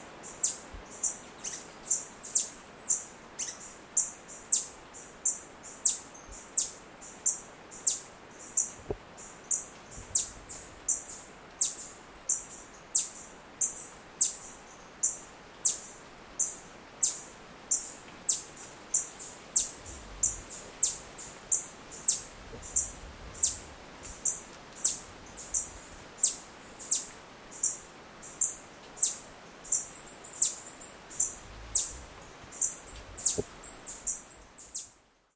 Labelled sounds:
Violet Sabrewing (Campylopterus hemileucurus)
- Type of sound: song